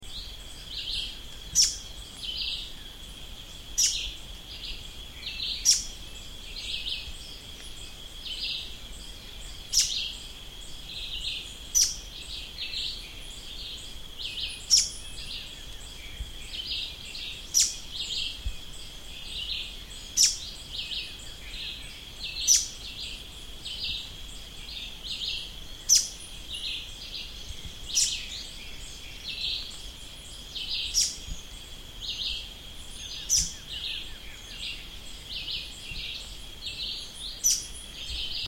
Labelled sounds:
Buff-browed Foliage-gleaner (Syndactyla rufosuperciliata)
- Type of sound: call
- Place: Rio da Prata, Veranópolis, Rio Grande do Sul, Brazil
- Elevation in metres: 300
- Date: 2008-12-04